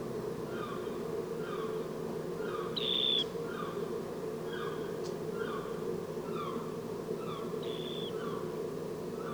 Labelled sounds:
Dunlin (Calidris alpina)
- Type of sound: call
- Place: Great Britain (near Ulverston), Cumbria, England, United Kingdom
- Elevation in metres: 20
- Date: 2022-05-01 23:53